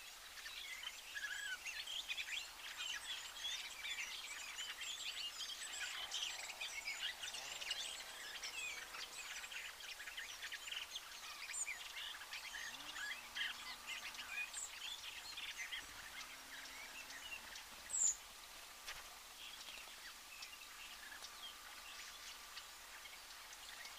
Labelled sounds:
Redwing (Turdus iliacus)